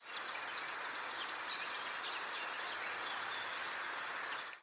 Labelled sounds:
Short-toed Treecreeper (Certhia brachydactyla)
- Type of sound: call
- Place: Estuário do Âncora, Caminha, Viana do Castelo, Portugal
- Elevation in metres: 0
- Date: 2023-02-18 17:17